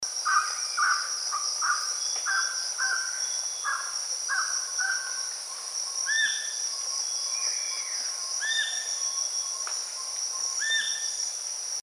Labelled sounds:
Simeulue Scops Owl (Otus umbra)
- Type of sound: call
- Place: Teupah Selatan, Kabupaten Simeulue, Aceh, Indonesia
- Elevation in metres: 60
- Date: 2019-08-31 05:51